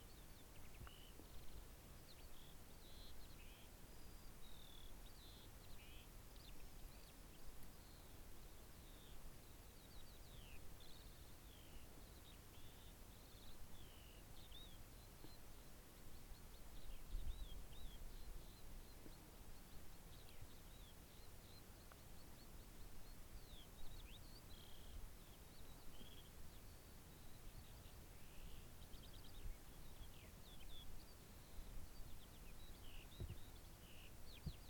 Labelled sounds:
Eurasian Skylark (Alauda arvensis)
- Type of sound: song